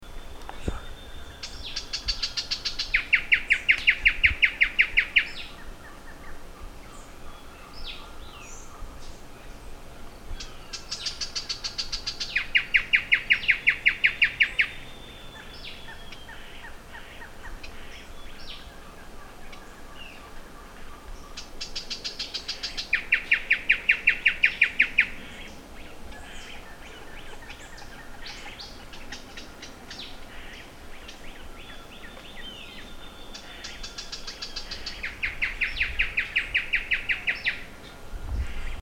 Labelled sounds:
Chattering Gnatwren (Ramphocaenus sticturus)
- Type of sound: song
- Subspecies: sticturus
- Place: Pousada Jardim da Amazônia, Brazil
- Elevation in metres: 300
- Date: 2018-07-04 07:00